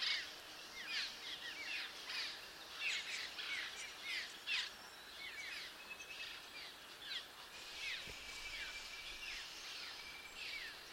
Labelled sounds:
American Cliff Swallow (Petrochelidon pyrrhonota)